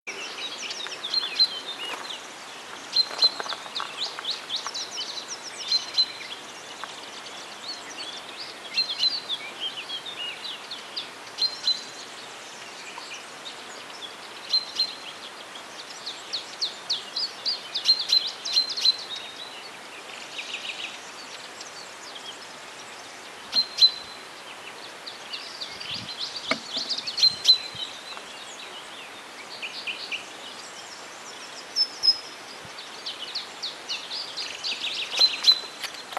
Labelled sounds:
Great Tit (Parus major)
- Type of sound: call
- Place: Nuzêdo, Vila Pouca de Aguiar, Vila Real, Portugal
- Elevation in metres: 650
- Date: 2016-04-28 11:00